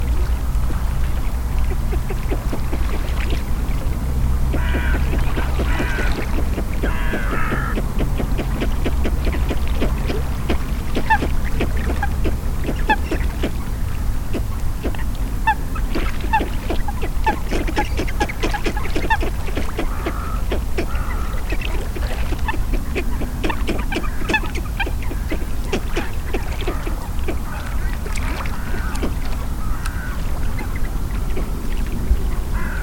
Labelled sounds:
Common Pochard (Aythya ferina)
- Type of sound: call
- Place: Radolfzell am Bodensee, Freiburg, Baden-Württemberg, Germany
- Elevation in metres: 400
- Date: 2016-12-15 00:00
- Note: Time of day unknown. This file is a piece of a recording from which I also uploaded possibly overlapping pieces in other files (see recording number in beginning of filename). The bird biging the du-du-du-du-du calls was having a low intensity conflict with another duck. I've heard such calls in cases such as when one duck was trying to get another one away from its preferred resting place